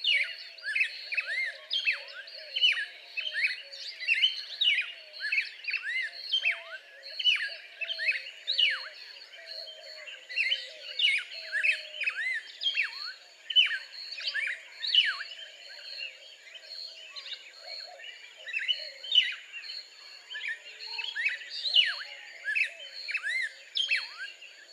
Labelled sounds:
Yellow Grosbeak (Pheucticus chrysopeplus)
- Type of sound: song